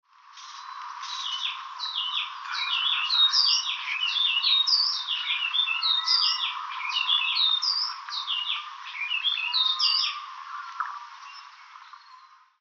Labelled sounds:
Grey-breasted Wood Wren (Henicorhina leucophrys)
- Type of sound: song
- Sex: female, male
- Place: Sierra de Ocotitlan, Mexico
- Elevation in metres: 1250
- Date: 2016-03-01 10:30